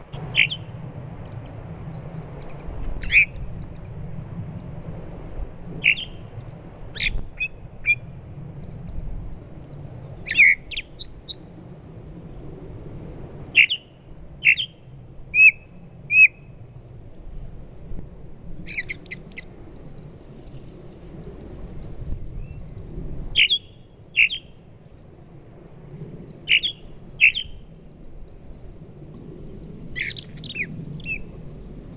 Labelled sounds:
Ring Ouzel (Turdus torquatus)
- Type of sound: song